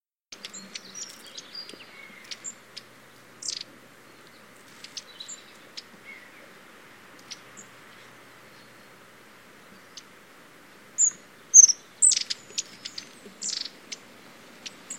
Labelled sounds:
Long-tailed Tit (Aegithalos caudatus)
- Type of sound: call, song
- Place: Hersen, Uppland, Sweden
- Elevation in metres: 40
- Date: 2015-04-14 08:00
- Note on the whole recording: In addition to its song, the Long-tailed Tit has at least three types of calls, all of which can be heard in this recording. The most characteristic is a rattling "cherrr" 00:03, the most common a high-pitched "si-si-si" 00:24 which is difficult to tell apart from the Goldcrest and it also has a Sylvia -like "tchack" 00:17.2. What in the literature is described as its song is a rarely heard Blue tit like trill, "sirrrr", like the song heard at 00:45